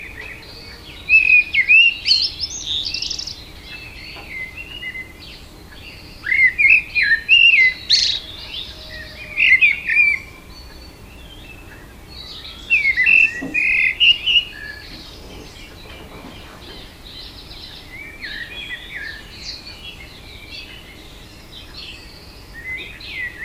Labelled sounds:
Common Blackbird (Turdus merula)
- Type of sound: song
- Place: Parentis-en-Born, Landes forest, Aquitaine, France
- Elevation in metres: 40
- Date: 2015-05-12 06:30
- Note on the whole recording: Bird singing in our garden while the microphone was at the window. It was probably perched on the roof. As usual, the neighbour's Common Blackbird was singing too. The other species are nesting in our backyard and regularly sing in the early morning and the late afternon. Garden surrounded by large, thick hedgerow of cherry laurel and there are some dead trees with ivy, providing them good nest-sites